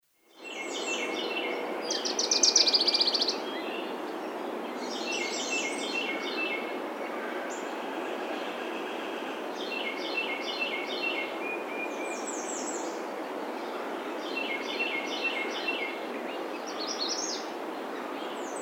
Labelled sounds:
Wilson's Warbler (Cardellina pusilla)
- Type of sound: call, song
- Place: W Lancaster, Lancaster Co., Pennsylvania, United States
- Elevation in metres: 90
- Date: 2017-05-09 10:00
- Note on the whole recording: Song and calls from a male in response to playback. First perched about 1m up, but ascended to about 5m when calling. Disturbed mid-Atlantic woodland dominated by ash, honey locust, and silver maple